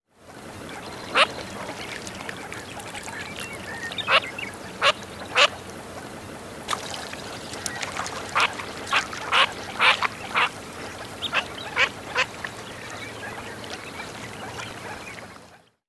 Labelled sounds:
Green-winged Teal (Anas carolinensis)
- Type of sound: call
- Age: adult
- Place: Merced NWR, Merced County, California, United States
- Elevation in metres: 30
- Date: 2022-04-03 09:50
- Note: calls from a flock